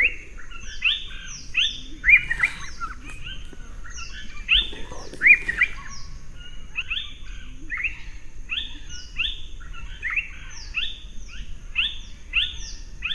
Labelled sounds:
Yellow-browed Bulbul (Acritillas indica)
- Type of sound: call